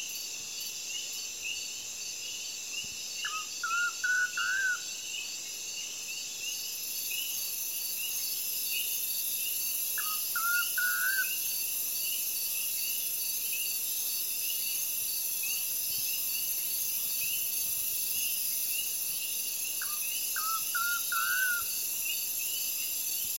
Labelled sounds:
Choco Poorwill (Nyctiphrynus rosenbergi)
- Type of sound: song